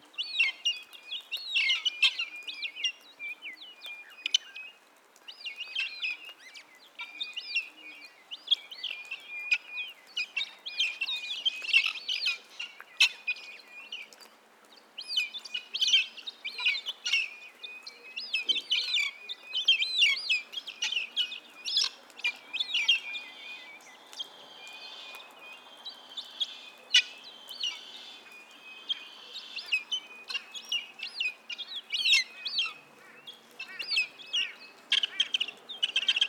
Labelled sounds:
Vulturine Guineafowl (Acryllium vulturinum)